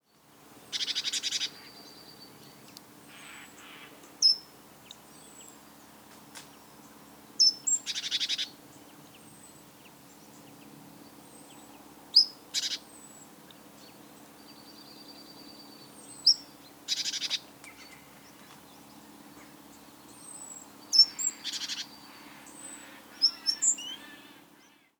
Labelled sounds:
Great Tit (Parus major)
- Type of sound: alarm call
- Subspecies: major
- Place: Cordes-sur-Ciel, Tarn, Occitanie, France
- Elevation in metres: 180
- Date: 2016-10-09 11:50
- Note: Same bird as XC350936. High-pass filtered (1000Hz, 6dB)